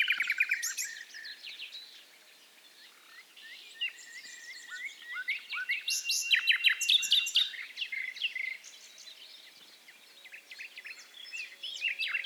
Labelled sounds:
Common Nightingale (Luscinia megarhynchos)
- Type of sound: song